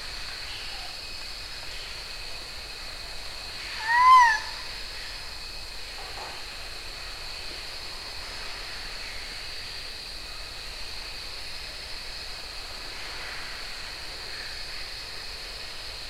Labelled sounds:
Black-banded Owl (Strix huhula)
- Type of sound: call